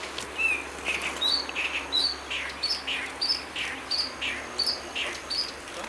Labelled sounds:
Clamorous Reed Warbler (Acrocephalus stentoreus)
- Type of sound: song
- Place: Ar-Rawda, Shoonah Janoobiah District, Balqa Governorate, Jordan
- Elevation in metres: -160
- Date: 2023-04-04 17:05